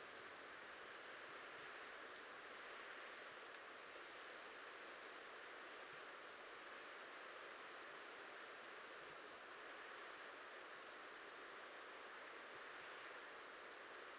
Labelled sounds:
Goldcrest (Regulus regulus)
- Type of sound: call